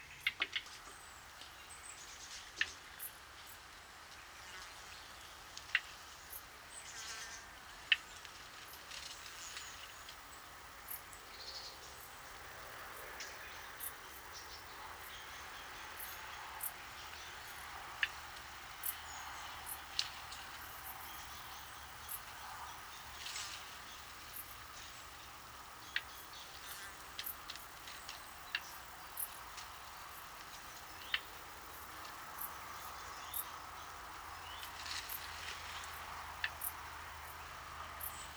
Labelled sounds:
Common Nightingale (Luscinia megarhynchos)
- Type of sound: call
- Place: Héliport CROSS Gris Nez (near Audinghen), Pas-de-Calais, Hauts-de-France, France
- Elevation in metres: 50
- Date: 2023-09-08 09:00